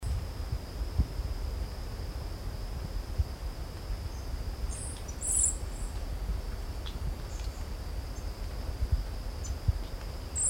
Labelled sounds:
Yellow-whiskered Bush Tanager (Chlorospingus parvirostris)
- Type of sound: call
- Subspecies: huallagae
- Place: Morona-Santiago: 4.4 km E Chiguinda, Ecuador
- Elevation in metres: 1810
- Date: 2021-09-15 10:19